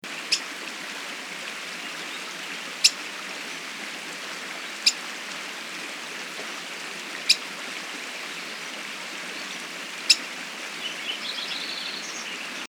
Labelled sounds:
Black-headed Grosbeak (Pheucticus melanocephalus)
- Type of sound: call
- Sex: female
- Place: Davenport Campground, Custer County, Colorado, United States
- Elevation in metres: 2600
- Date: 2017-06-03 06:43